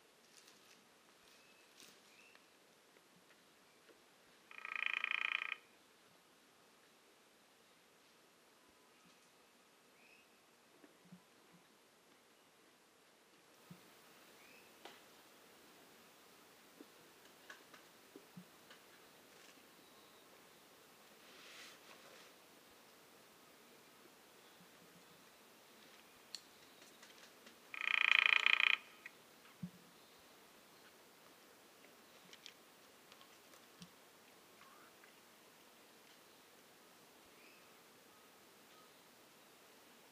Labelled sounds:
Ladder-backed Woodpecker (Dryobates scalaris)
- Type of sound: drumming